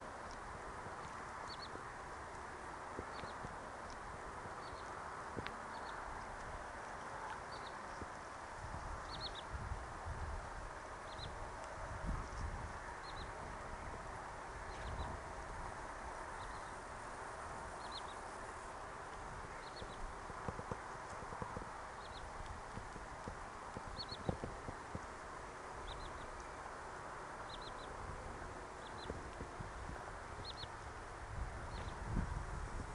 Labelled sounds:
Wood Sandpiper (Tringa glareola)
- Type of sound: flight call
- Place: Hochfläche östlich Hochdorf an der Enz bei Ludwigsburg, Baden-Württemberg, Germany
- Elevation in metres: 340
- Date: 2019-09-15 13:00
- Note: Zuerst mit drei Bekassinen flach über Rübenfeld nach Südwesten fliegend. Kurz darauf alleine einige Male über dem Beobachtungsplatz im Kreis fliegend. Ruft dabei ausgiebig